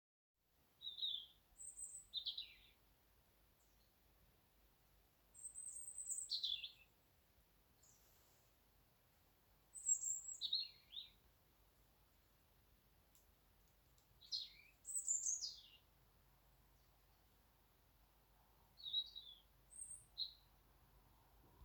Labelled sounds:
European Robin (Erithacus rubecula)
- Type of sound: song
- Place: San Giovanni in Fiore, Provincia di Cosenza, Calabria, Italy
- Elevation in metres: 1000
- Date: 2020-10-21 12:08